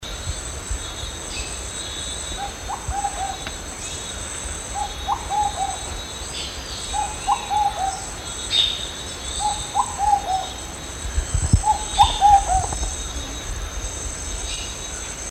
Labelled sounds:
Ruddy Pigeon (Patagioenas subvinacea)
- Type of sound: song
- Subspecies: berlepschi
- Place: Esmeraldas: Río Canandé/Río de Graci: 2 km N Puerto Nuevo, Ecuador
- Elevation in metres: 400
- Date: 2003-03-22 17:00